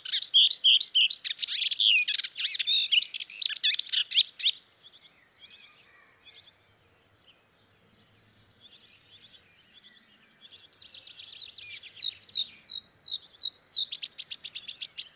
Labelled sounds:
Melodious Warbler (Hippolais polyglotta)
- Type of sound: song